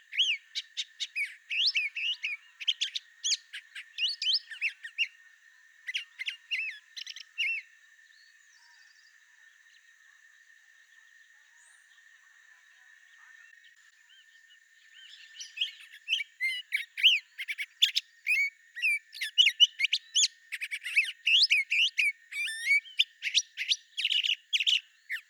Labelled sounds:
Curve-billed Thrasher (Toxostoma curvirostre)
- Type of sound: song